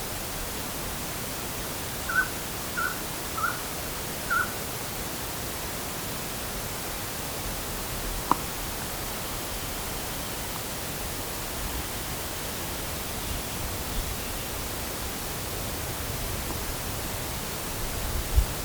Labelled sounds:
Mountain Quail (Oreortyx pictus)
- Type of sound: call
- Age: adult
- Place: Green Canyon, San Bernardino National Forest (near Big Bear), San Bernardino County, California, United States
- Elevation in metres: 2300
- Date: 2021-05-12 15:00
- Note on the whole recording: Audio Technica ATR 6550 mic Tascam DR-05 Audacity